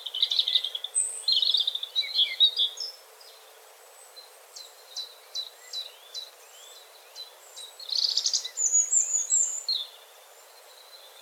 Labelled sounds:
European Robin (Erithacus rubecula)